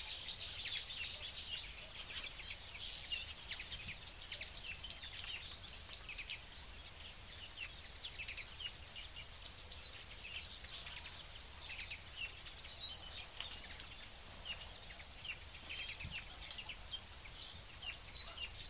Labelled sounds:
Common Linnet (Linaria cannabina)